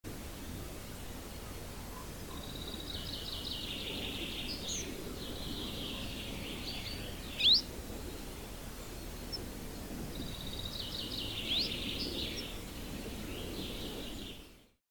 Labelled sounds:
Common Rosefinch (Carpodacus erythrinus)
- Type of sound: flight call
- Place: Helsinki, Santahamina, Finland
- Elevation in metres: 10
- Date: 2023-05-15 06:12